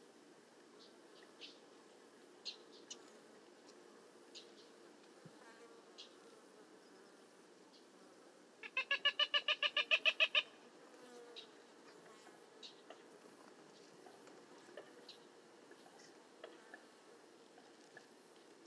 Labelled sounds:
Cooper's Hawk (Accipiter cooperii)
- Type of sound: call